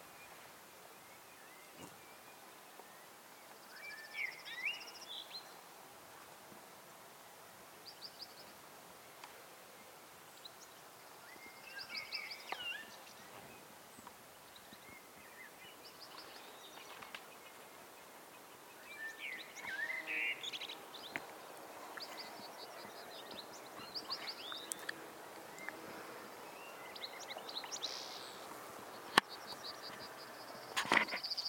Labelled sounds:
Yellowhammer (Emberiza citrinella)
- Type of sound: song